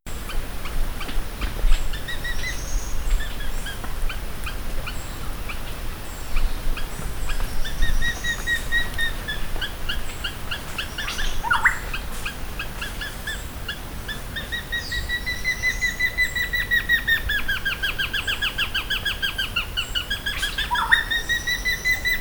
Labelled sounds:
Cocoa Woodcreeper (Xiphorhynchus susurrans)
- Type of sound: song
- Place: Pipeline Road, Soberania National Park, Panama
- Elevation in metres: 70
- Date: 2018-04-16 10:49